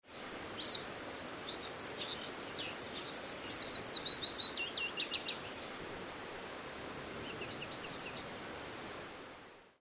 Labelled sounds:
Western Yellow Wagtail (Motacilla flava)
- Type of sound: flight call
- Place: Zeereep k34, Meijendel, Wassenaar, ZH, Netherlands
- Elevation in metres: 18
- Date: 2011-05-04 09:15
- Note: Flight call while migrating north low over the outer dune ridge. [52.128, 4.305]